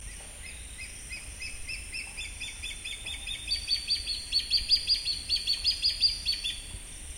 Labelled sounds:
African Pied Hornbill (Lophoceros fasciatus)
- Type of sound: call
- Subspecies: semifasciatus
- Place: Grel rubber plantation, Abura, Ghana
- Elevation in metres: 40
- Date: 2015-06-06 08:30